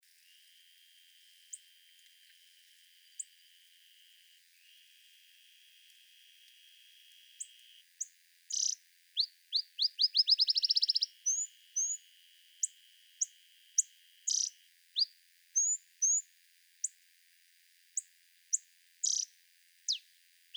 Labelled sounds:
Botteri's Sparrow (Peucaea botterii)
- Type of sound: call, flight song, song
- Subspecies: arizonae
- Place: East Turkey Creek outflow, Chiricahua Mountains, Cochise County, Arizona, United States
- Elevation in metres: 1300
- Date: 2010-08-02 07:51
- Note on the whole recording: 12th cut of this individual; 3rd song a flight slong, taking it to a more distant perch for more singing